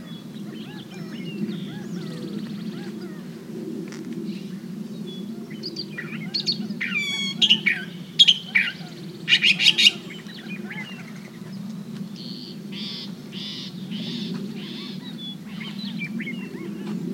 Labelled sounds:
California Thrasher (Toxostoma redivivum)
- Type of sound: song